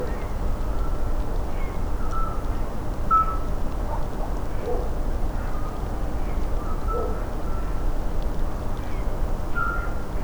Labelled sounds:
Grey Heron (Ardea cinerea)
- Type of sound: nocturnal flight call
- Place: Arrondissement de Tulle (near Tulle), Corrèze, Nouvelle-Aquitaine, France
- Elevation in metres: 320
- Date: 2024-03-18 00:58
- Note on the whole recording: Un nombre de cris très conséquent, mais combien d'oiseaux ? Pierre